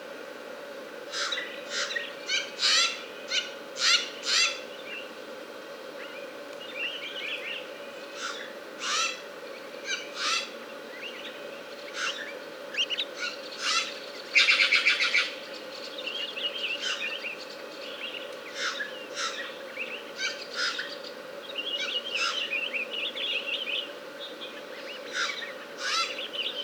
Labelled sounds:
Black-billed Magpie (Pica hudsonia)
- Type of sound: call
- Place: Emerald Lake, Canada
- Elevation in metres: 1300
- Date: 2019-04-15 08:00